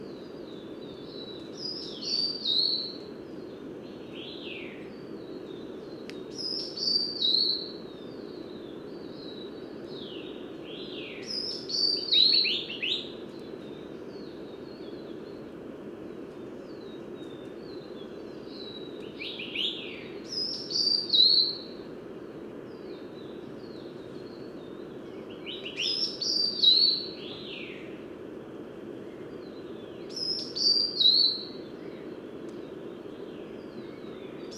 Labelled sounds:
Steere's Liocichla (Liocichla steerii)
- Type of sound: song
- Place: Nanheng, Taiwan
- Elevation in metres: 1500
- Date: 2020-06-16 08:30